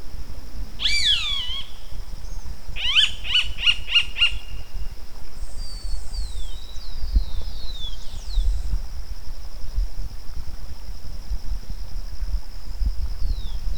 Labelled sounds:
Roadside Hawk (Rupornis magnirostris)
- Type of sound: song